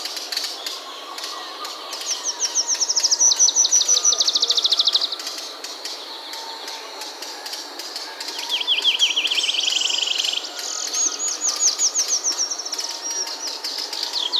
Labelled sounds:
Stripe-throated Jery (Neomixis striatigula)
- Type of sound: song